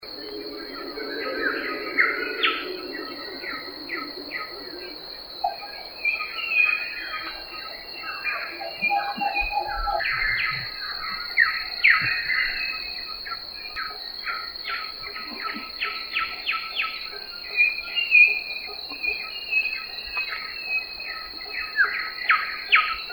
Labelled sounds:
Rusty-breasted Whistler (Pachycephala fulvotincta)
- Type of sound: song
- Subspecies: fulviventris
- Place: Sumba - forest patch km 51, Indonesia
- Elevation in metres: 650
- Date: 2015-06-15 08:30